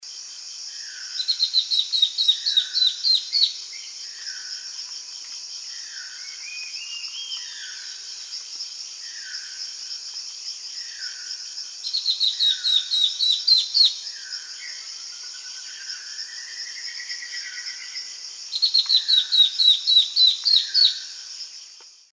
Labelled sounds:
Black-throated Antbird (Myrmophylax atrothorax)
- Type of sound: Song
- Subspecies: melanura
- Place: Reserva Extrativista Alto Juruá. Foz do Tejo, Brazil
- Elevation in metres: 225
- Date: 2003-09-20 08:11
- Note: Terra firme forest edge